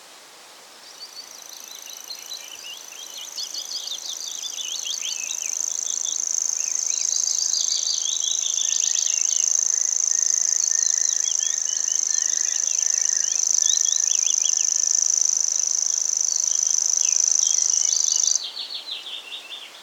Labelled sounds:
Common Grasshopper Warbler (Locustella naevia)
- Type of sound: imitation, song
- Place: Kalmthout, Antwerpen, Vlaanderen, Belgium
- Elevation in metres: 20
- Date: 2020-05-05 00:00